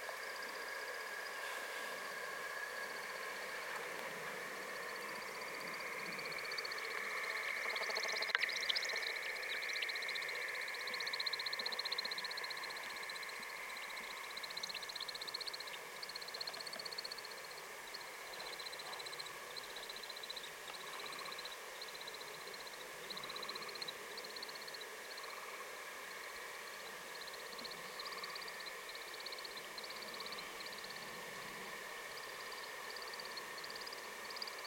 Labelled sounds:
American Woodcock (Scolopax minor)